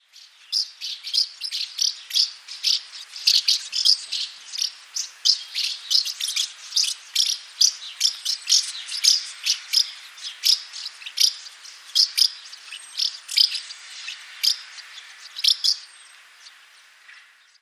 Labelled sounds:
Common House Martin (Delichon urbicum)
- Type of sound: begging call, call
- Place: Eichenmühle Fischbach FN, Germany
- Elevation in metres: 400
- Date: 2013-08-03 10:30
- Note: colony, breeding birds